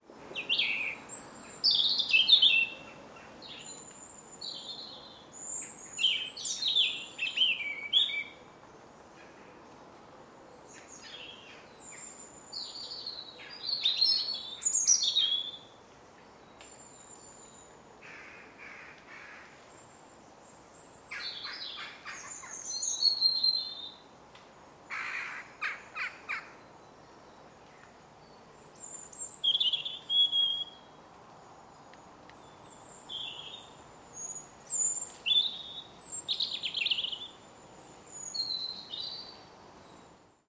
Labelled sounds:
European Robin (Erithacus rubecula)
- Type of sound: song
- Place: Basildon District (near Billericay), Essex, England, United Kingdom
- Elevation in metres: 50
- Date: 2017-09-24 06:30
- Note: Recorded in an area of scrub, small trees, adjacent to a road and housing. There were two birds close by but this is one bird. Minimal editing with Audacity